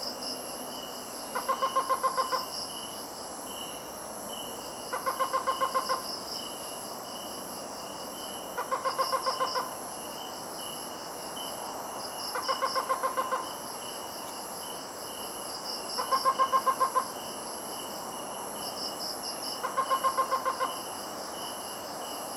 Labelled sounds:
Red-legged Crake (Rallina fasciata)
- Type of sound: call